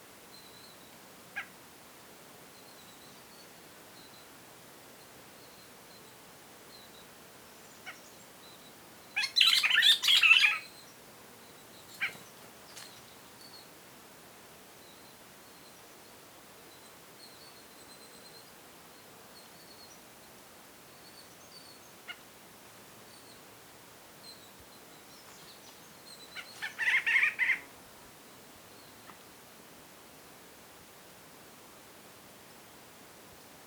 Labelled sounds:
Reunion Bulbul (Hypsipetes borbonicus)